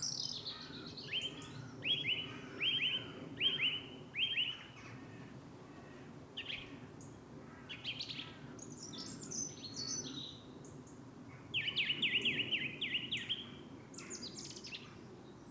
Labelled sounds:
Song Thrush (Turdus philomelos)